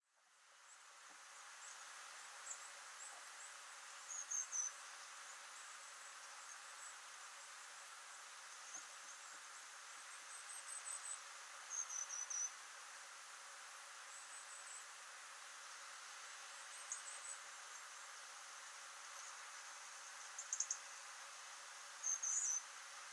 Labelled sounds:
Goldcrest (Regulus regulus)
- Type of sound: call
- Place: Landsort, Nynäshamn Municipality, Stockholms län, Sweden
- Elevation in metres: 10
- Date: 2021-10-05 06:30